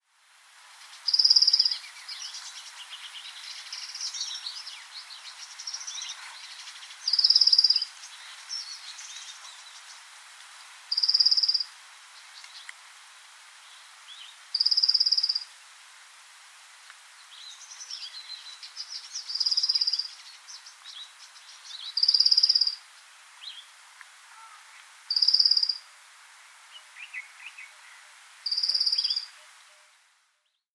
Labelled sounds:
Black Cuckooshrike (Campephaga flava)
- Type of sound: call
- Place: Southwell, near Kenton on Sea, Eastern Cape, South Africa
- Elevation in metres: 200
- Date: 2018-04-27 09:58
- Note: Calling from streamside vegetation adjacent to open thornveld